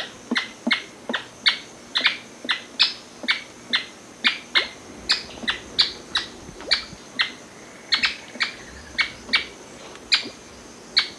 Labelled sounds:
Straight-billed Woodcreeper (Dendroplex picus)
- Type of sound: call